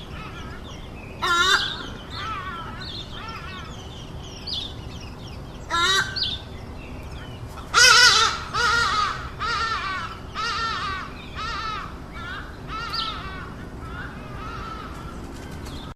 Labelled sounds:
Hadada Ibis (Bostrychia hagedash)
- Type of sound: call